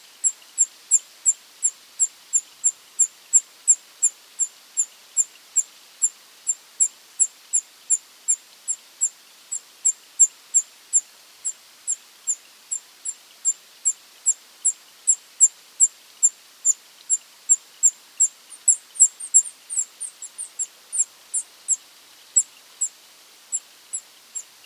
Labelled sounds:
Masked Mountain Tanager (Tephrophilus wetmorei)
- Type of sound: song?